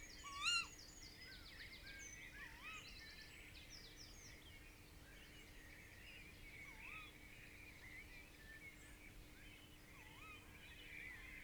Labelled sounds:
Little Owl (Athene noctua)